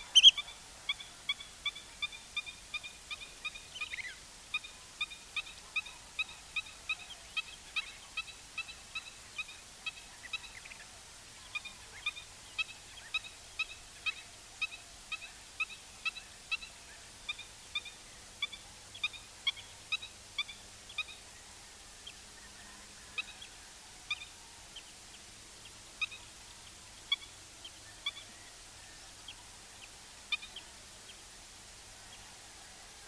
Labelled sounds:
Black-winged Stilt (Himantopus himantopus)
- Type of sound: call